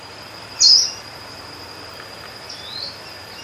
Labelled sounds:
Forest Elaenia (Myiopagis gaimardii)
- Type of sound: song
- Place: Setor Samambaia, mata seca, perto da UFG-Agronomia, Goiânia-Goiás, Brazil
- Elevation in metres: 750
- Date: 2019-02-26 8:23